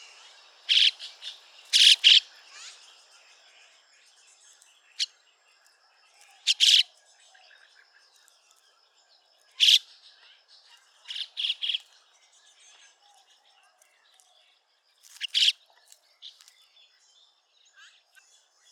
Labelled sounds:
White-shouldered Starling (Sturnia sinensis)
- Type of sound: call
- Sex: male
- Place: Mai Po NR Car Park, Hong Kong, China
- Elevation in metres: 10
- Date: 2019-05-29 17:00
- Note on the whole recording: Breeding site. 2 birds perched on wire. 8dB NR, 24dB HP 800Hz